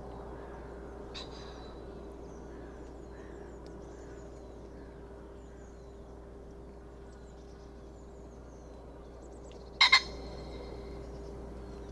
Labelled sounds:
Common Pheasant (Phasianus colchicus)